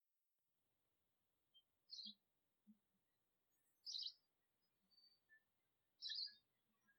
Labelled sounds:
Two-barred Warbler (Phylloscopus plumbeitarsus)
- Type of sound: call
- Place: Suffolk Coastal (near Orford), Suffolk, England, United Kingdom
- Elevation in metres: 0
- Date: 2019-10-13 09:30
- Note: Background noise reduced. Recorded on mobile phone